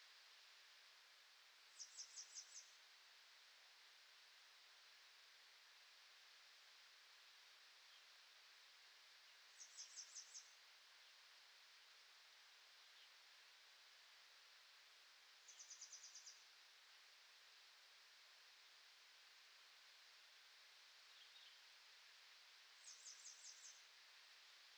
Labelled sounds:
Grey Wagtail (Motacilla cinerea)
- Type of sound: song